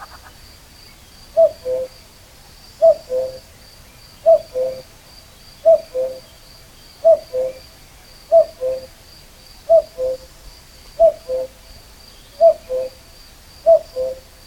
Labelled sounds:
Common Cuckoo (Cuculus canorus)
- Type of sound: song